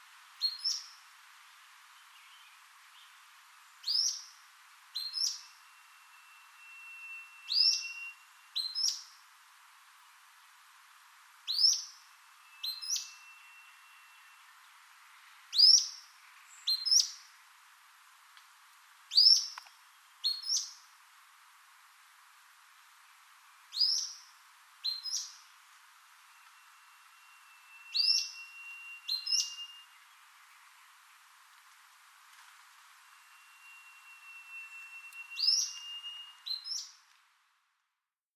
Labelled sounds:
Grey-bellied Spinetail (Synallaxis cinerascens)
- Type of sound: song